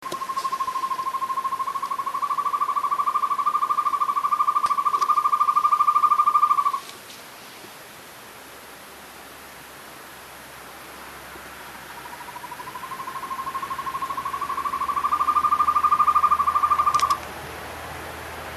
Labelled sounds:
Buff-fronted Owl (Aegolius harrisii)
- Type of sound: song
- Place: Urcuquí, Ecuador
- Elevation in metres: 2200
- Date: 0208-05-19 08:30